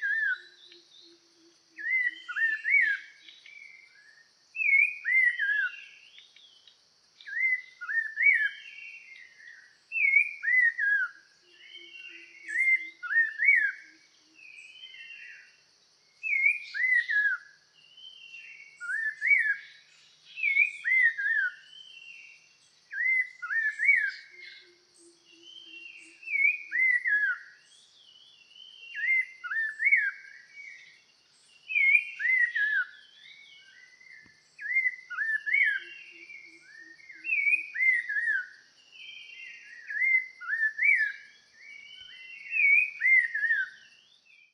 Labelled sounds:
Abbott's Babbler (Malacocincla abbotti)
- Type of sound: song